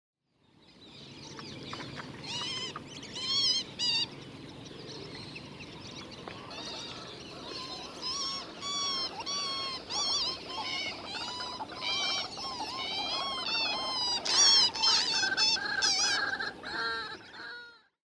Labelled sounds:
Pheasant-tailed Jacana (Hydrophasianus chirurgus)
- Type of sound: call
- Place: Tissamaharama area, Sri Lanka
- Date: 2016-03-27 17:00